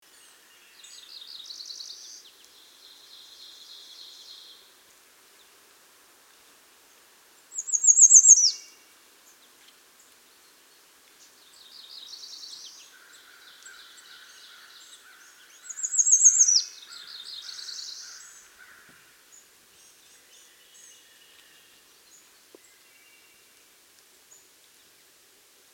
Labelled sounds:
American Redstart (Setophaga ruticilla)
- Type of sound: song
- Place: Cannon River Wilderness Area, Rice, Minnesota, United States
- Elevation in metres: 280
- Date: 2013-05-16 18:14
- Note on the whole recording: Recording starts with a somewhat prominent Cerulean Warbler in the background, which continues throughout the cut. The cerulean was actually my target, but it was quite distant and the Redstart is much louder. Several seconds of recordist chatter were cut from the recording where there is a slight gap. Part of a mixed flock of warblers in relatively open deciduous woodland just beginning to leaf out. Recorded with homemade parabolic reflector and Olympus LS-10S. Low frequency filtering for highway noise